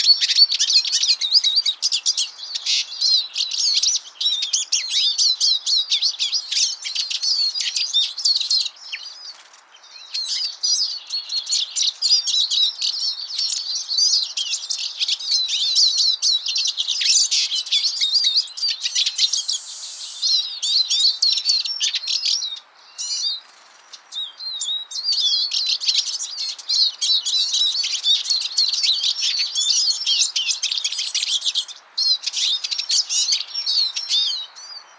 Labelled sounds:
Eurasian Siskin (Spinus spinus)